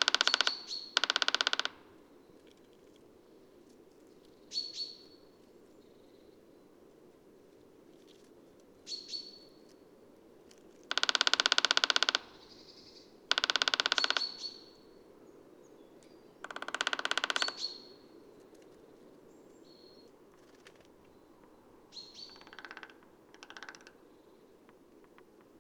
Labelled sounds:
Lesser Spotted Woodpecker (Dryobates minor)